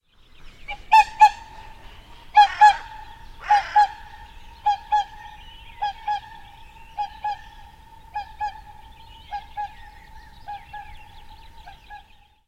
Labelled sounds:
Whooper Swan (Cygnus cygnus)
- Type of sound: flight call
- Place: Kassinsaari, Putkilahti, Jyväskylä, Finland
- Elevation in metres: 80
- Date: 2009-04-20 06:00